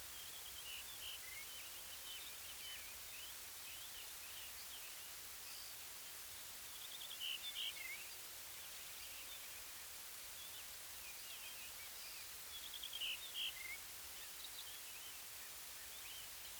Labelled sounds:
Common Rock Thrush (Monticola saxatilis)
- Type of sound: song
- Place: Arrondissement de Carpentras (near Bédoin), Vaucluse, Provence-Alpes-Côte d'Azur, France
- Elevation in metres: 1800
- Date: 2022-05-11 07:30